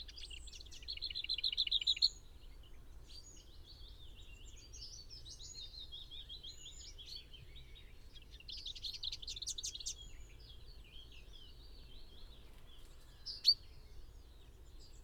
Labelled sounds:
Lesser Whitethroat (Curruca curruca)
- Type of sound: song